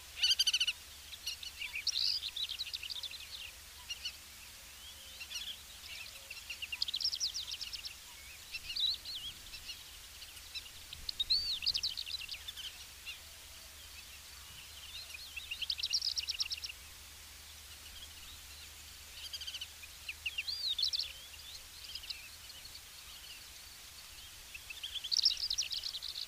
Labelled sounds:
Greater Short-toed Lark (Calandrella brachydactyla)
- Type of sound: song